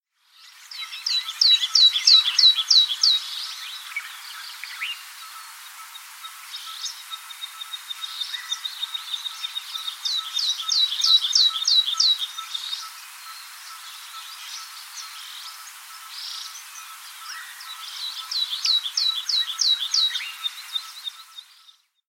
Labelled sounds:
Golden-breasted Bunting (Emberiza flaviventris)
- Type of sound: song
- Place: Port Alfred, Eastern Cape, South Africa
- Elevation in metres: 0
- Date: 2017-10-22 08:22